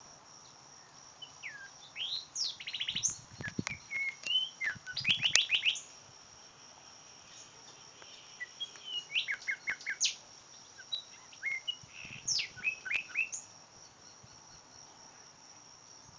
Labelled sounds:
Sinaloa Wren (Thryophilus sinaloa)
- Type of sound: call, song
- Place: Camino al Cocodrilario, San Blas, Nayarit, Mexico
- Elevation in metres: 0
- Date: 2015-03-15 10:01